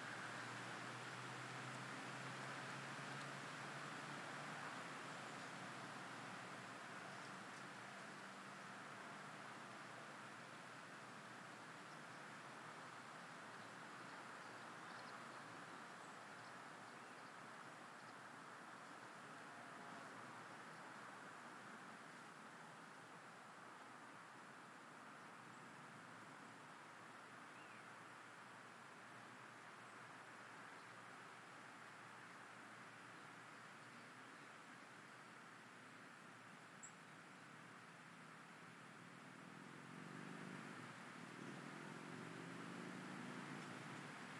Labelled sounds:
Common Buzzard (Buteo buteo)
- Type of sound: flight call